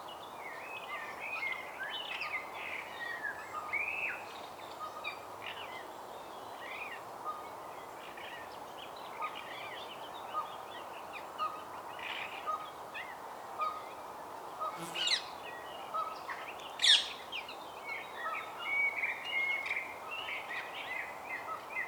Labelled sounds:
Rose-ringed Parakeet (Psittacula krameri)
- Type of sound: call